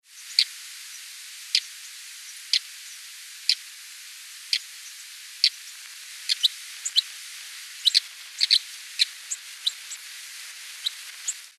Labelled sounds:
Citron-headed Yellow Finch (Sicalis luteocephala)
- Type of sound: song
- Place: Rio Seco, Yavi, Jujuy, Argentina
- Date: 2002-04-01